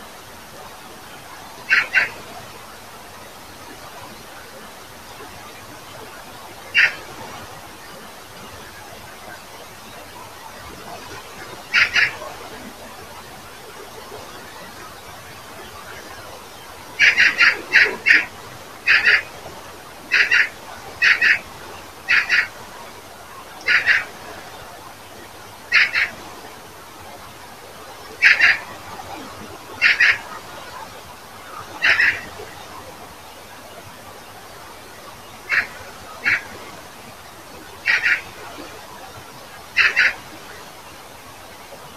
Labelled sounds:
Eurasian Magpie (Pica pica)
- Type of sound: call